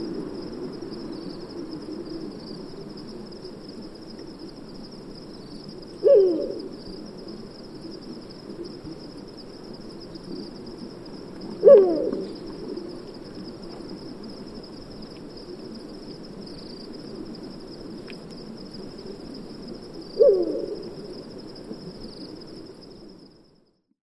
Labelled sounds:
Pharaoh Eagle-Owl (Bubo ascalaphus)